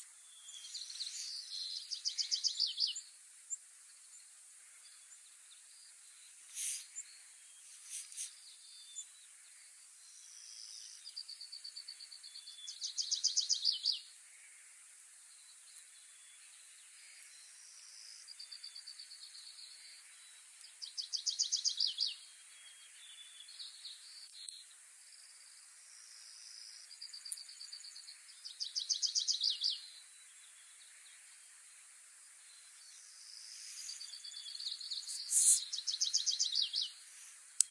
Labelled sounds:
MacGillivray's Warbler (Geothlypis tolmiei)
- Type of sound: song
- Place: Spring Creek, Elko County, Nevada, United States
- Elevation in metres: 2400
- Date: 2022-07-12 07:30